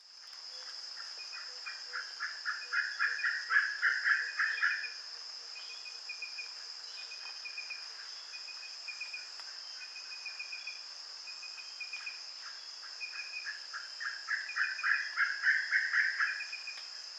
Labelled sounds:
Yellow-whiskered Greenbul (Eurillas latirostris)
- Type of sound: song
- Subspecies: congener
- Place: Parc National de la Forêt du Banco, Abidjan, Ivory Coast
- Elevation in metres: 30
- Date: 2019-11-24 08:30